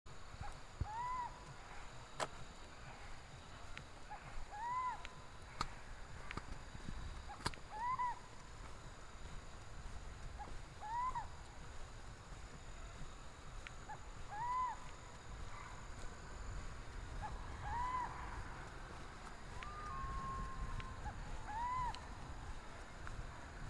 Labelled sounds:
Burrowing Owl (Athene cunicularia)
- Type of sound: song
- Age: adult
- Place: Foz do Iguaçu, Foz do Iguaçu, Paraná, Brazil
- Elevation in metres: 180
- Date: 2020-10-04 05:35